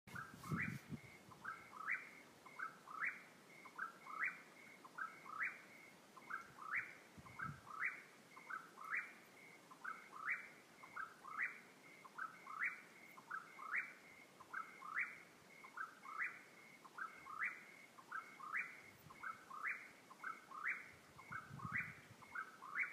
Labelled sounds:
Mexican Whip-poor-will (Antrostomus arizonae)
- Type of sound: song
- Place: Madera Canyon, trailhead area, Santa Cruz County, Arizona, United States
- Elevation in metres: 1700
- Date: 2016-05-20 20:30
- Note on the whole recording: Different bird than XC317997 from a couple hundred meters down the road. Singing typical phrases but at a faster pace than the bird from XC317997. This bird was probably about 40' away